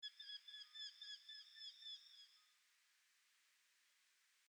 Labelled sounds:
Eurasian Hobby (Falco subbuteo)
- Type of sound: call
- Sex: male
- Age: adult
- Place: Zhangjiakou, Hebei, China
- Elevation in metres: 1400
- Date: 2023-07-30 07:42
- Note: in his territory